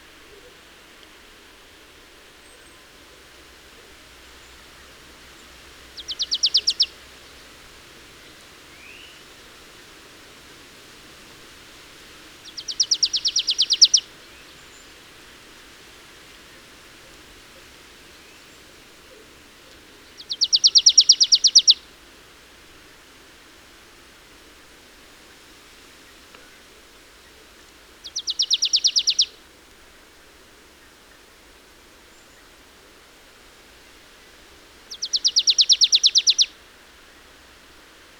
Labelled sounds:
Marsh Tit (Poecile palustris)
- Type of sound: song